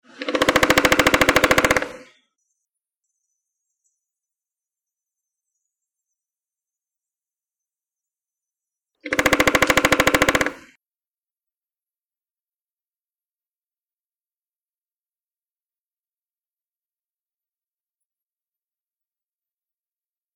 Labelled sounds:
Eurasian Three-toed Woodpecker (Picoides tridactylus)
- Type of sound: drumming
- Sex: female
- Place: Fermansbo Urskog, tvärvägen, Sweden
- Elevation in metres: 120
- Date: 2021-03-06 07:30